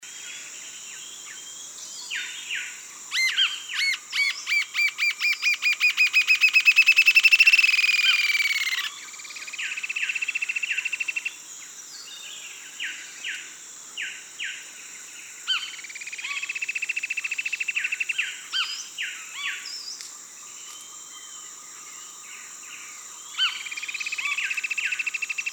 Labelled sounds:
Green-tailed Jacamar (Galbula galbula)
- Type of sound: song
- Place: Parque Nacional da Amazônia, Brazil
- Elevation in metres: 50
- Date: 2000-09-04 07:19
- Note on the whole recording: Edge of terra firme forest, beside water. After playback